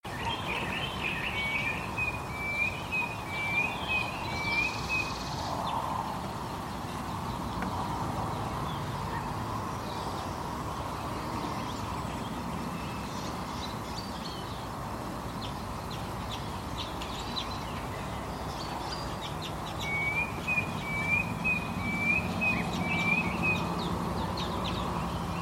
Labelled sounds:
Klaas's Cuckoo (Chrysococcyx klaas)
- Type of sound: call
- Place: Rustenburg, Bojanala, North West, South Africa
- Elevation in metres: 1200
- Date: 2015-12-11 08:00
- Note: Bird seen calling from a large suburban garden in the early morning in summer